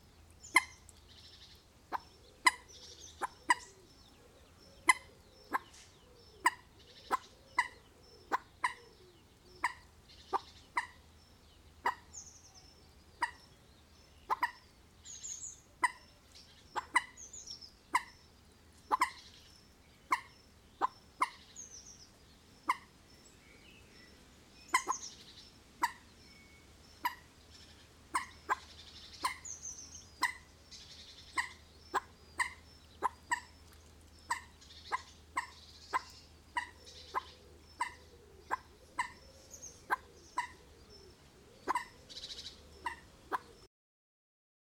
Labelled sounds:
Common Moorhen (Gallinula chloropus)